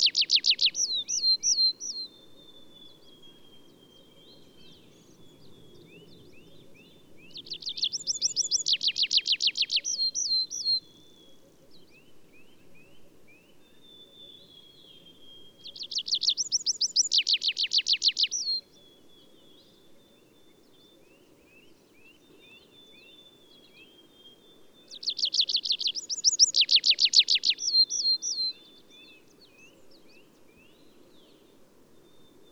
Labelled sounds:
Tree Pipit (Anthus trivialis)
- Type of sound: song